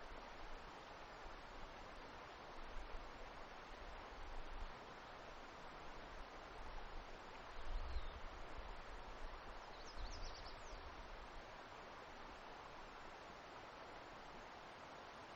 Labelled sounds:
Mangrove Warbler (Setophaga petechia)
- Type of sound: song